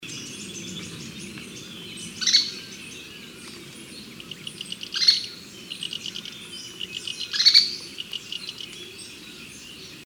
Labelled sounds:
Striped Treehunter (Thripadectes holostictus)
- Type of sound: call
- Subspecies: striatidorsus
- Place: Pichincha: Tandayapa ridge 3 km SSW Tandayapa, Ecuador
- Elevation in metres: 2300
- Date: 1993-09-22 06:15